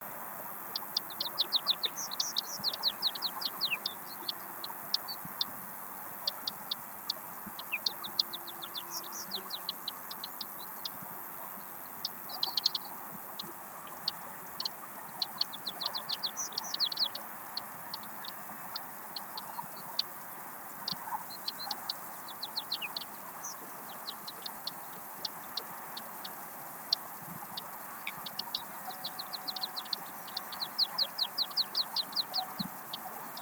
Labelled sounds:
Whinchat (Saxicola rubetra)
- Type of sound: call
- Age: juvenile
- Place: Dahme-Spreewald (near Königs Wusterhausen), Brandenburg, Germany
- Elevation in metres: 50
- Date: 2017-07-15 09:56
- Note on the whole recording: family Association